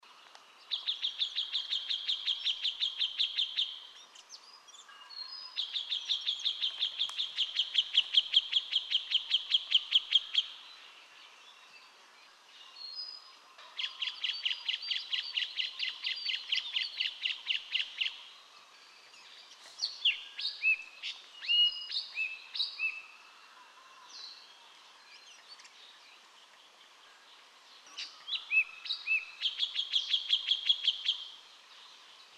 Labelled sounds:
Bronzed Drongo (Dicrurus aeneus)
- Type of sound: call
- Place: Eagle Nest, Sessni area and lower, Arrunachal Pradesh, India
- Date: 2018-04-02 07:30